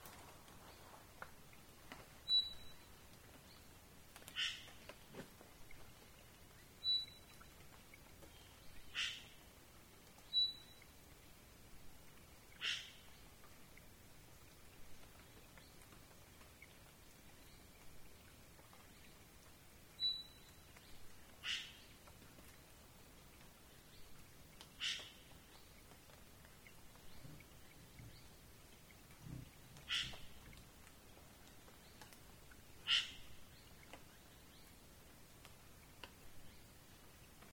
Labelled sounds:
Black-collared Jay (Cyanolyca armillata)
- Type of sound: call